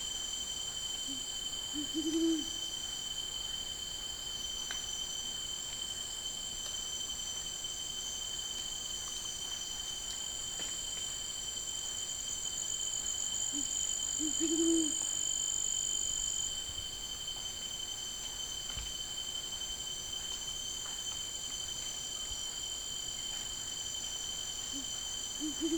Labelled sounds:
Brown Wood Owl (Strix leptogrammica)
- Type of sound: song